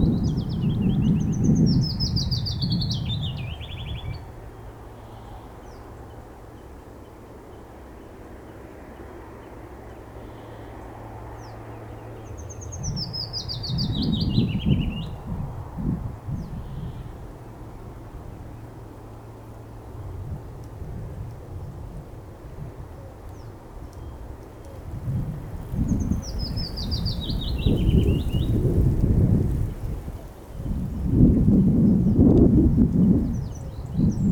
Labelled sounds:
Willow Warbler (Phylloscopus trochilus)
- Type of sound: song